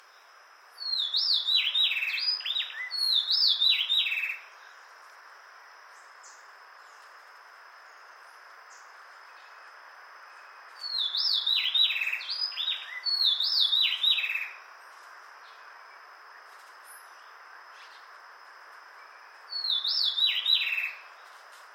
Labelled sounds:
Rufous-breasted Wren (Pheugopedius rutilus)
- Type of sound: song
- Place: Cuchilla San Lorenzo. Sierra Santa Marta, Colombia
- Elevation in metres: 1600
- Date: 2016-12-22 08:30